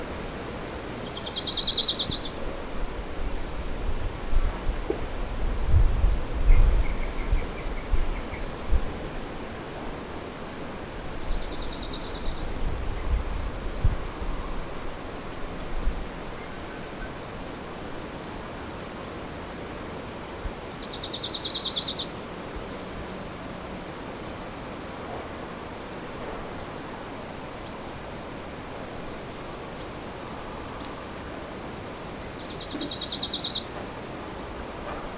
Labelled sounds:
Cirl Bunting (Emberiza cirlus)
- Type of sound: song
- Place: Trpejca, Municipality of Ohrid, Macedonia
- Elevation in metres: 750
- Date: 2017-07-18 08:30